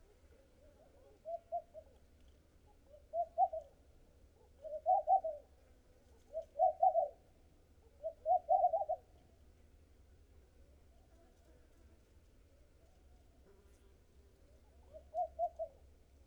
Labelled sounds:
Laughing Dove (Spilopelia senegalensis)
- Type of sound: song
- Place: Dhofar Governorate, Oman
- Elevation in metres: 440
- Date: 2018-11-20 08:53